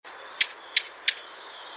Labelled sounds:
Eurasian Blackcap (Sylvia atricapilla)
- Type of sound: call
- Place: Geel, Antwerpen, Vlaanderen, Belgium
- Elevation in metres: 20
- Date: 2020-04-27 13:40